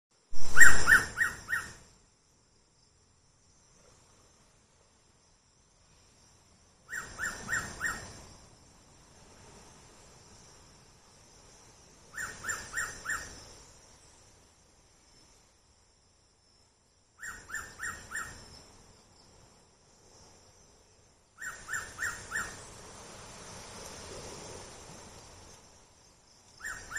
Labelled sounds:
Hooded Pitta (Pitta sordida)
- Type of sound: song
- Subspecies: forsteni
- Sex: male
- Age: adult
- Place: Nicobar (near Campbell Bay), Andaman and Nicobar Islands, India
- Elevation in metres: 20
- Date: 2023-05-13 05:30